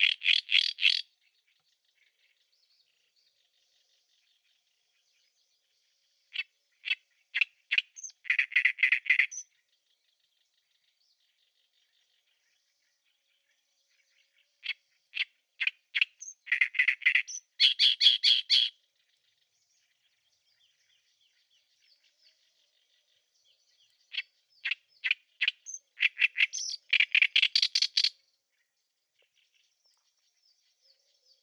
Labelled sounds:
Oriental Reed Warbler (Acrocephalus orientalis)
- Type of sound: song